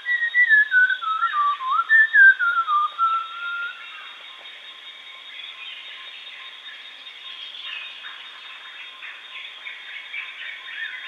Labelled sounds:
Blue-shouldered Robin-Chat (Cossypha cyanocampter)
- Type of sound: song